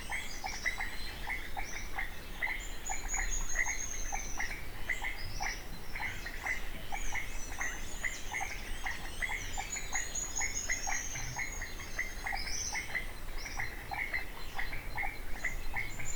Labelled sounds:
Ash-browed Spinetail (Cranioleuca curtata)
- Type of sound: song
- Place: Finca Buenos Aires, Vereda Los Alpes, Recetor, Casanare, Colombia
- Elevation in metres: 1800
- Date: 2015-04-14 06:10